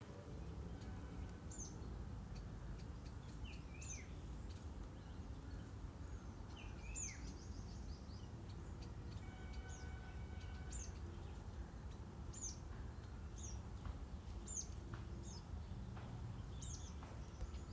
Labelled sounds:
Tawny-bellied Babbler (Dumetia hyperythra)
- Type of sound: call
- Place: Kattankulathur, Kanchipuram, Tamil Nadu, India
- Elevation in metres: 50
- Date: 2018-01-04 12:00
- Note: A group was seen foraging in the undergrowth